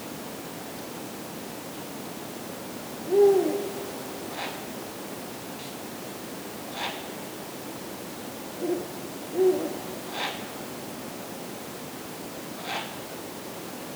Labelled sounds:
Ural Owl (Strix uralensis)
- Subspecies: japonica